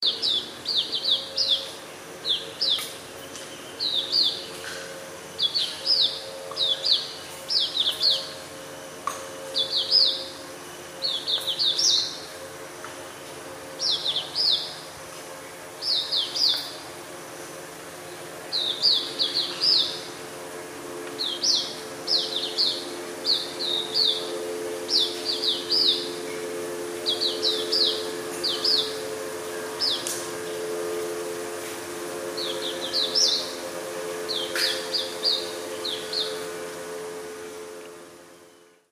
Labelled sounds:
Swinhoe's White-eye (Zosterops simplex)
- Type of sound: song
- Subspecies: erwini
- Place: Kuala Selangor Nature Park (near Kuala Selangor), Selangor, Malaysia
- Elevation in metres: 10
- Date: 2018-12-26 11:00